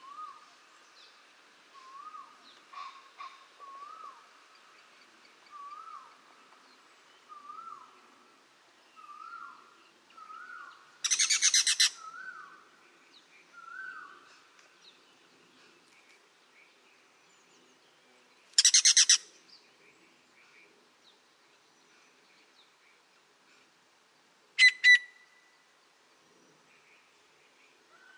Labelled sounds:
Chestnut-winged Cuckoo (Clamator coromandus)